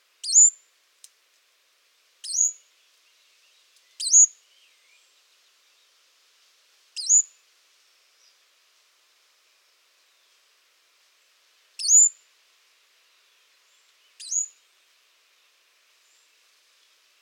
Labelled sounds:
Madeira Firecrest (Regulus madeirensis)